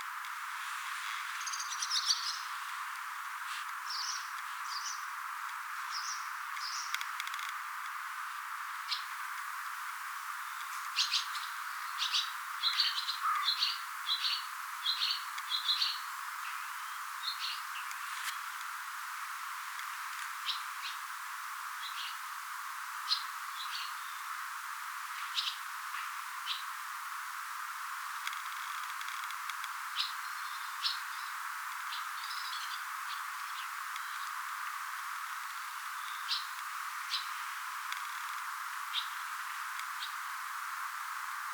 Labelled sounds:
Barn Swallow (Hirundo rustica)
- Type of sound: call